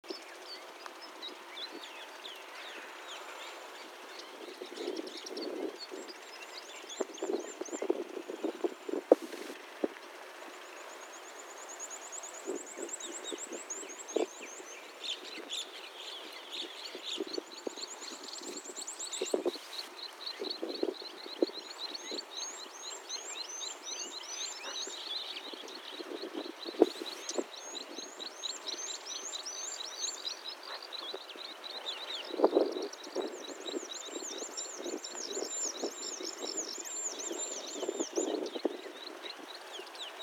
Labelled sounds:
Indochinese Bush Lark (Mirafra erythrocephala)
- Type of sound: call, flight call, song
- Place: Laem Phak Bia, Ban Laem District, Phetchaburi, Thailand
- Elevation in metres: 0
- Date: 2019-01-04 09:30